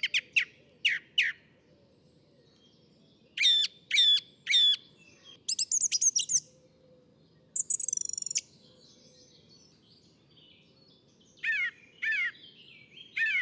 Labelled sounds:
Song Thrush (Turdus philomelos)
- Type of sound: song